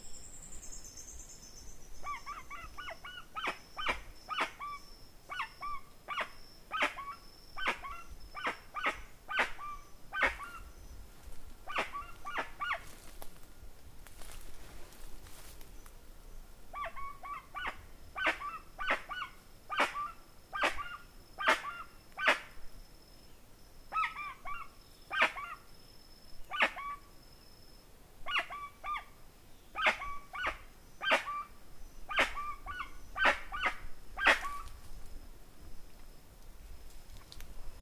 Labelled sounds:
Yungas Guan (Penelope bridgesi)
- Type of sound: song